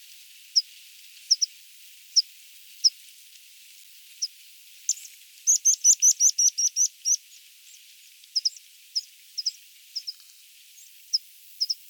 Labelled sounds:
Meadow Pipit (Anthus pratensis)
- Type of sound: call